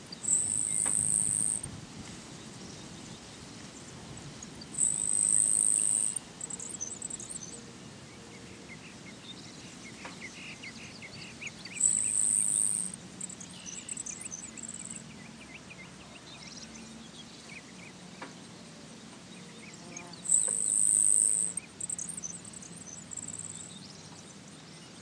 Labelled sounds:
Grasshopper Sparrow (Ammodramus savannarum)
- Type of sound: song